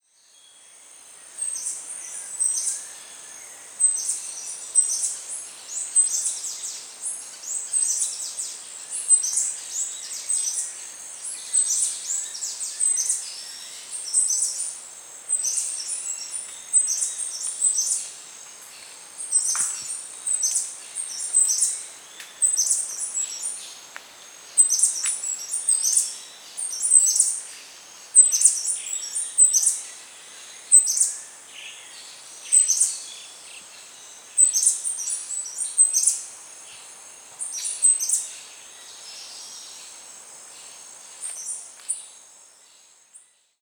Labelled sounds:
Bicolored Conebill (Conirostrum bicolor)
- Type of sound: song
- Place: La Poudrière, Cayenne, French Guiana
- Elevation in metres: 0
- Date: 2020-02-25 10:30